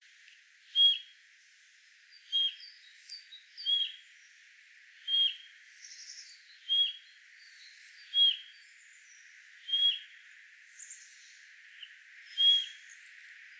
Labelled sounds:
Eurasian Bullfinch (Pyrrhula pyrrhula)
- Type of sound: call
- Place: De Bilt, De Bilt, Utrecht, Netherlands
- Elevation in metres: 0
- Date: 2015-02-09 13:45